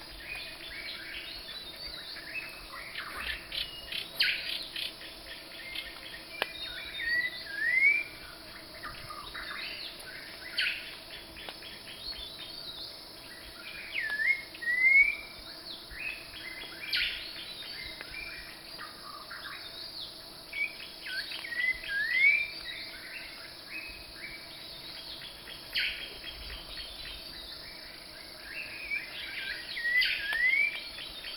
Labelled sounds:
Tanzanian Illadopsis (Illadopsis distans)